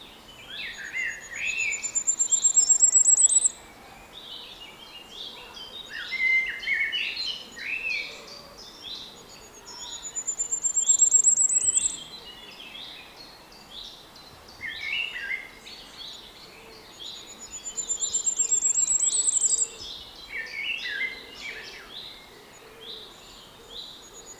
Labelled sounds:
Common Firecrest (Regulus ignicapilla)
- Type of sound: song